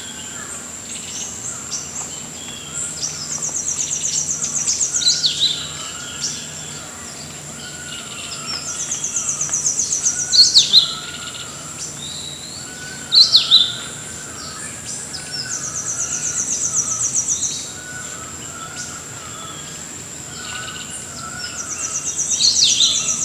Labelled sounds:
Grey-mantled Wren (Odontorchilus branickii)
- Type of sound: song